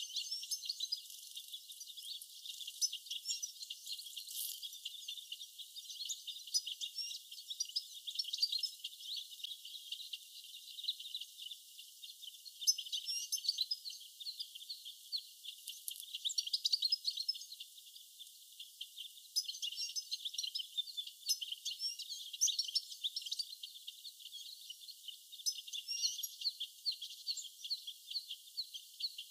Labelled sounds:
European Goldfinch (Carduelis carduelis)